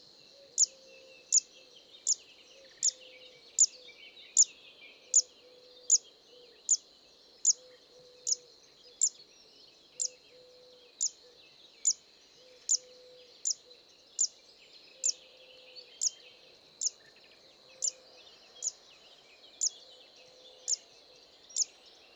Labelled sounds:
Zitting Cisticola (Cisticola juncidis)
- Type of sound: song